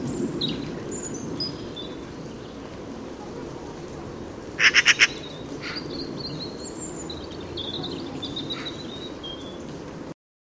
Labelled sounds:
Eurasian Magpie (Pica pica)
- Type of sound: call